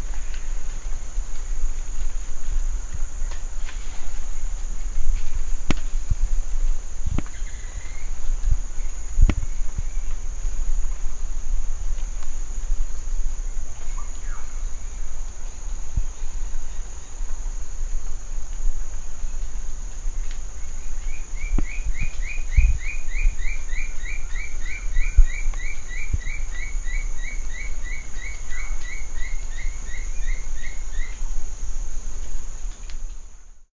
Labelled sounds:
Rufous-capped Nunlet (Nonnula ruficapilla)
- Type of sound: song